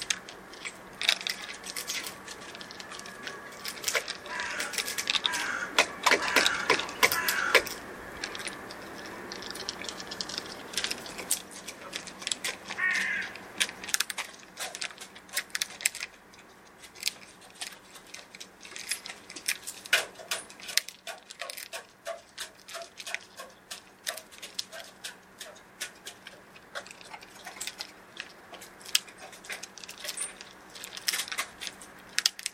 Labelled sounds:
Hooded Crow (Corvus cornix)